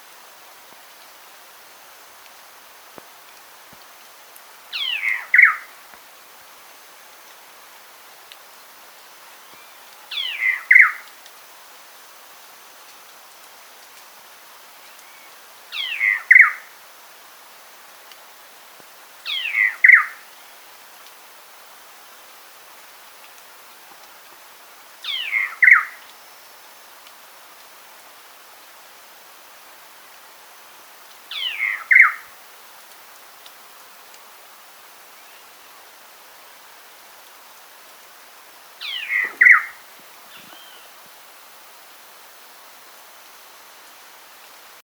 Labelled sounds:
Moustached Wren (Pheugopedius genibarbis)
- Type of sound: call